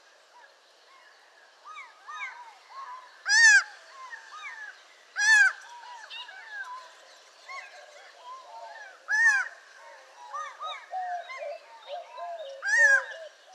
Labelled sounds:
Sinaloa Crow (Corvus sinaloae)
- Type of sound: call